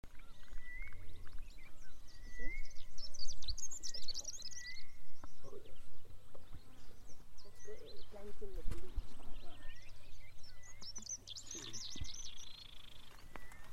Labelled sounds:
Fawn-colored Lark (Calendulauda africanoides)
- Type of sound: song
- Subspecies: vincenti
- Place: Matutuíne District, Maputo Province, Mozambique
- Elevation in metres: 50
- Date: 2019-01-05 07:00
- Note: Human voice in the background too